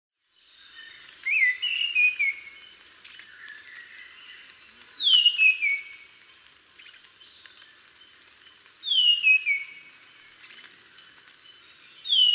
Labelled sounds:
Spotted Ground Thrush (Geokichla guttata)
- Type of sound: song
- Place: Dlinza Forest Nature Reserve, Kwazulu-Natal, South Africa
- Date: 2014-11-01 07:00